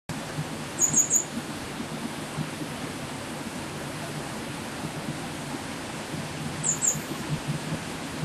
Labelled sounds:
Grey Wagtail (Motacilla cinerea)
- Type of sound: call
- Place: Oder-Spree ( Schlaubetal), Brandenburg, Germany
- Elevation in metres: 70
- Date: 2015-06-11 06:25